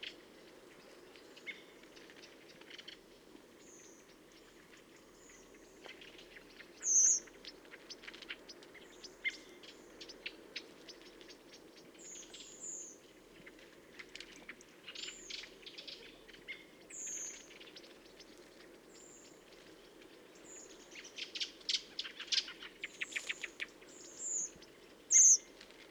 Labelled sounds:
Redwing (Turdus iliacus)
- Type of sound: flight call